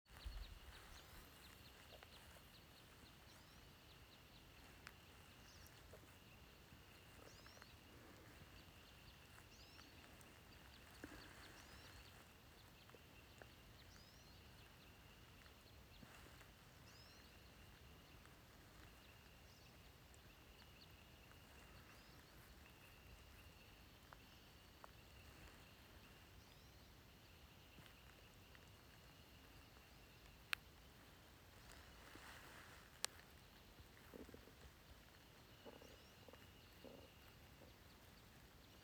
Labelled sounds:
Red Crossbill (Loxia curvirostra)
- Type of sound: flight call
- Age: adult
- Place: Kitimat-Stikine B (near Kispiox), Kitimat-Stikine, British Columbia, Canada
- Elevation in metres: 360
- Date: 2023-01-26 14:25
- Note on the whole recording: Recording was not modified. Habitat: Red Cedar and Western Hemoch forest near the base of a mountain. It's winter. The temperature was 2 Celsius, misty, drizzle, no wind